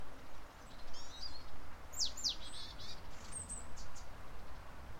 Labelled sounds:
Marsh Tit (Poecile palustris)
- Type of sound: call
- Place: Great Britain (near Wrench Green), North Yorkshire, England, United Kingdom
- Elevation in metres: 50
- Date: 2021-04-12 17:30